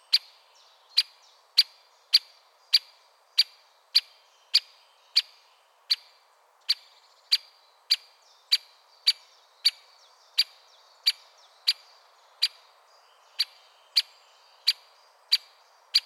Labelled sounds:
Great Spotted Woodpecker (Dendrocopos major)
- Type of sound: call